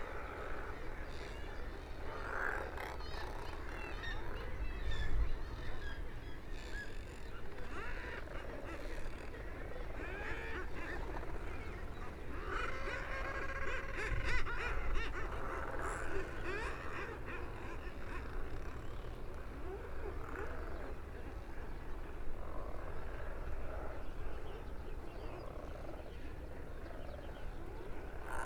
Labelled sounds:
Razorbill (Alca torda)
- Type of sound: call